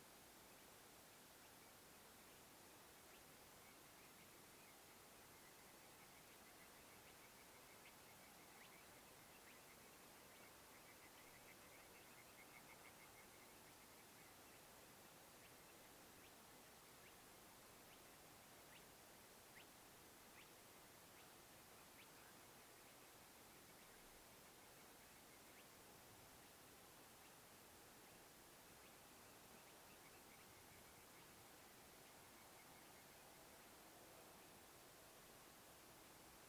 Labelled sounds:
Spotted Crake (Porzana porzana)
- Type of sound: song